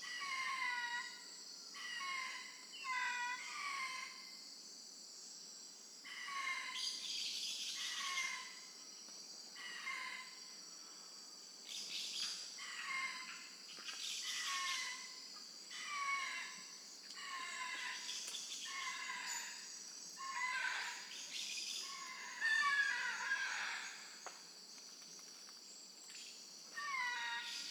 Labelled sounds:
Red-throated Caracara (Ibycter americanus)